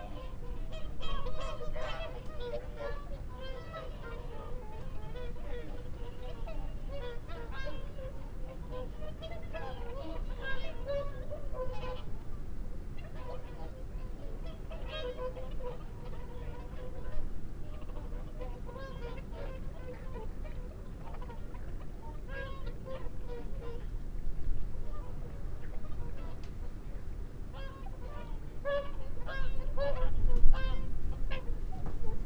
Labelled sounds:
Whooper Swan (Cygnus cygnus)